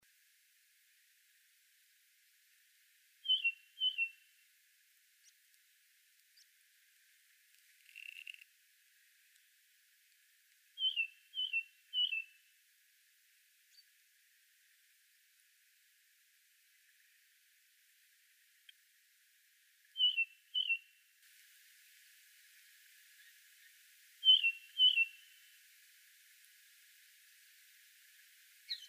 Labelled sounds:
Ring Ouzel (Turdus torquatus)
- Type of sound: song
- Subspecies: torquatus
- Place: Harthope Valley, Northumberland, United Kingdom
- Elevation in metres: 225
- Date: 2012-04-18 09:15